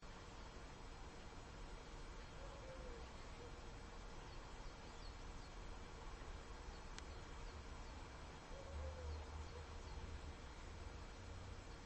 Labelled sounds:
Coal Tit (Periparus ater)
- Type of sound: song
- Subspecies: ater
- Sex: male
- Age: adult
- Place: Gmina Kęty (near Kęty), Powiat oświęcimski, Małopolskie, Poland
- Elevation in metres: 280
- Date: 2022-03-11 9:15
- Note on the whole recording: recording made from my flat window